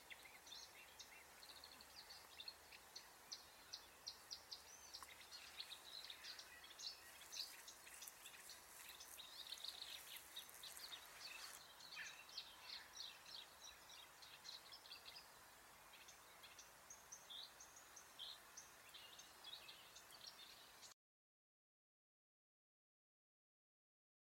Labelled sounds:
Marsh Warbler (Acrocephalus palustris)